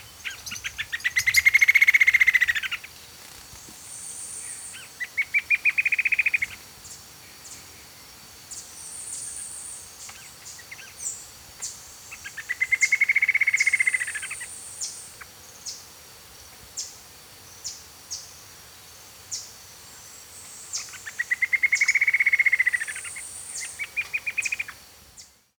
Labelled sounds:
Bahia Antwren (Herpsilochmus pileatus)
- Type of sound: song